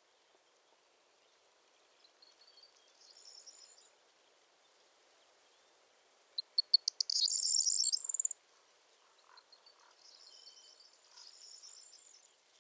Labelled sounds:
Corn Bunting (Emberiza calandra)
- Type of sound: song